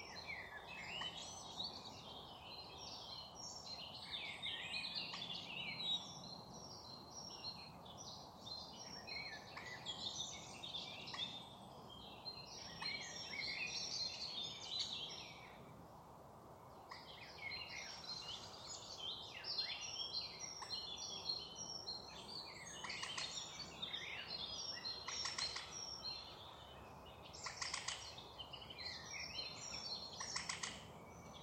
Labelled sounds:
Common Moorhen (Gallinula chloropus)
- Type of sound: alarm call